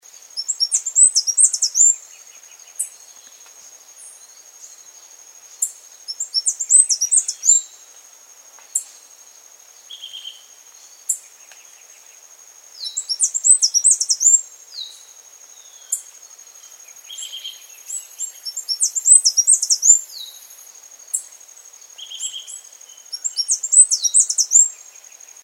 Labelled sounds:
Orange-billed Sparrow (Arremon aurantiirostris)
- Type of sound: call, song
- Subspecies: occidentalis
- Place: Rio Silanche, Pedro Vicente Maldonado, Pichincha, Ecuador
- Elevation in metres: 400
- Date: 2001-09-13 09:00
- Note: The "tik" notes are the call